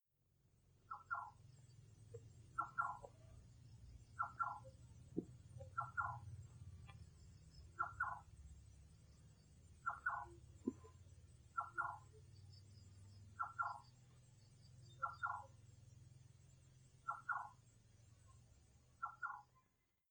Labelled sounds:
Philippine Nightjar (Caprimulgus manillensis)
- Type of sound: call
- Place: CPAC, Murcia, Negros Occidental, Western Visayas, Philippines
- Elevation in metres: 220
- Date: 2016-01-06 18:00
- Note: I've never expected this bird to perch on a branch so close to my window. I never thought this species would like to play around houses. I had to record it